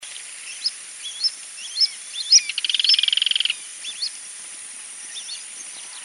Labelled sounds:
Brazilian Teal (Amazonetta brasiliensis)
- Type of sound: call
- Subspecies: ipecutiri
- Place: Reserva Ecológica de Guapiaçu, RJ, Brazil
- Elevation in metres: 30
- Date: 2005-04-08 10:50
- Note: A pair calling in flight